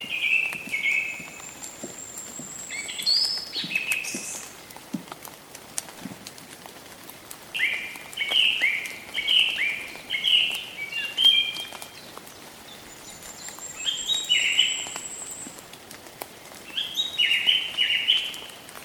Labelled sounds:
Common Firecrest (Regulus ignicapilla)
- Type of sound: song
- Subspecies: ignicapilla
- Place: Bieszczady Mountains, Poland
- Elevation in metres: 700
- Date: 2010-05-24